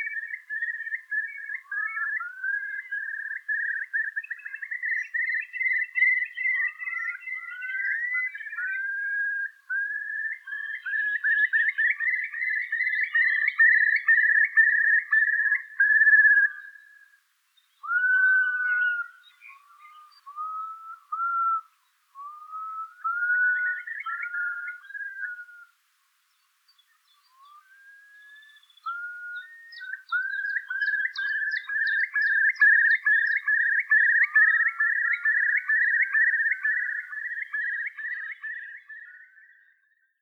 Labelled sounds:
Eurasian Curlew (Numenius arquata)